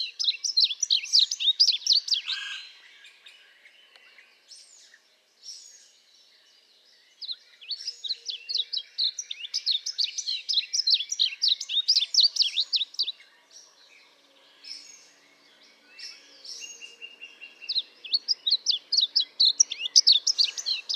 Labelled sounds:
Varied Bunting (Passerina versicolor)
- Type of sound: song